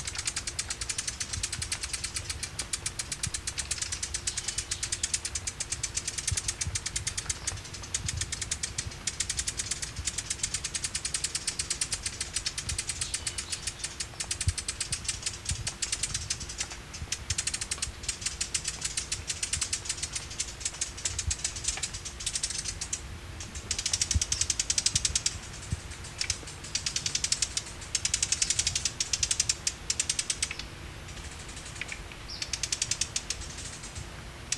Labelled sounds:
Grey-breasted Wood Wren (Henicorhina leucophrys)
- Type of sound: call